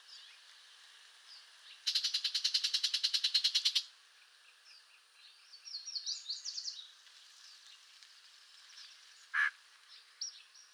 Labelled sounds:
Yellow-breasted Chat (Icteria virens)
- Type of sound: song